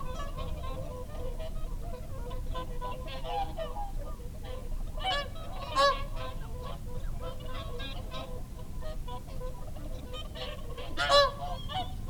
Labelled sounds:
Whooper Swan (Cygnus cygnus)